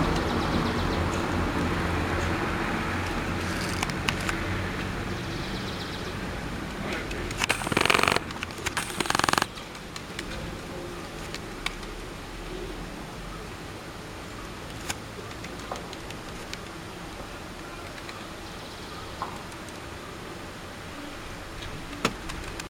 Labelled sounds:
Rock Dove (Columba livia)
- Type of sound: song